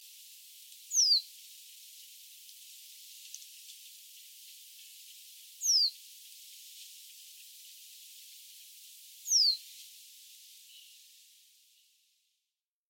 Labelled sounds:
Common Reed Bunting (Emberiza schoeniclus)
- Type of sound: call
- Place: Chablais de Cudrefin, VD, Switzerland
- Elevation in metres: 420
- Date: 2016-01-03 08:30